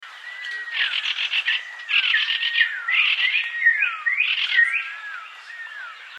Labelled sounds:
Blue Vanga (Cyanolanius madagascarinus)
- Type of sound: call
- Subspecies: madagascarinus
- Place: Zombitse NP, Toliara Prov., Madagascar
- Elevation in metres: 800
- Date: 2010-11-10 7:21